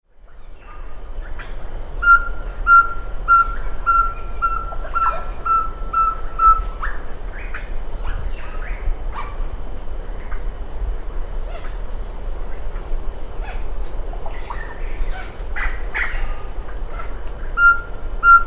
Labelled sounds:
Rusty-belted Tapaculo (Liosceles thoracicus)
- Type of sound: song
- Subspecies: thoracicus
- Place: Amazonia Lodge, Alto Madre de Dios, Peru
- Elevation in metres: 550
- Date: 2009-04-13 14:25
- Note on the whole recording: Not seen; original interval ca. 35 s